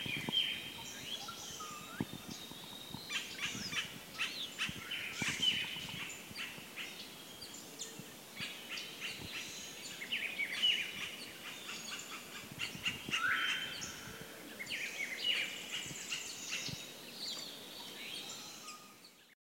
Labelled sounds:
Rufous-browed Peppershrike (Cyclarhis gujanensis)
- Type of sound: song